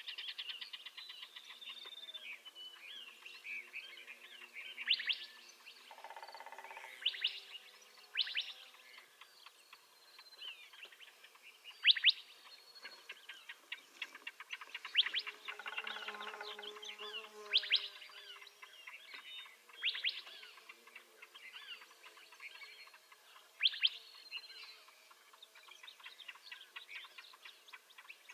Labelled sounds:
Curve-billed Thrasher (Toxostoma curvirostre)
- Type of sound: call